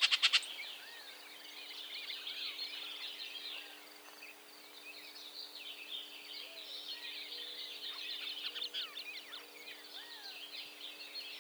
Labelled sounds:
Bullock's Oriole (Icterus bullockii)